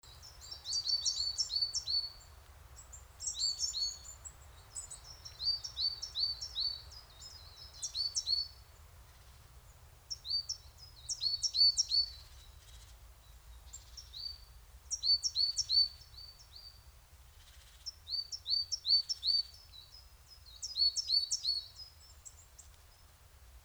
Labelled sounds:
Coal Tit (Periparus ater)
- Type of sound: alarm call, call, song
- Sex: female, male
- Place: Serranía de Ronda (near Ronda), Málaga, Andalusia, Spain
- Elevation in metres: 1600
- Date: 2018-11-11
- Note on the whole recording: Grabado en un bosque de pinsapos en una zona de alta montaña. Se dio una situación bastante peculiar porque en principio estábamos grabando el canto de algunos machos de la especie. De repente un carbonero común empezó a emitir llamadas de alarma y este y todo el grupo de carboneros garrapinos nos rodeó emitiendo llamadas de alarma y enfado